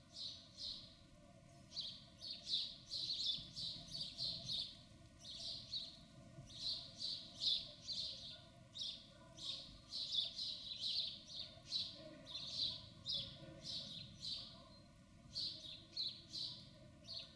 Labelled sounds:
House Sparrow (Passer domesticus)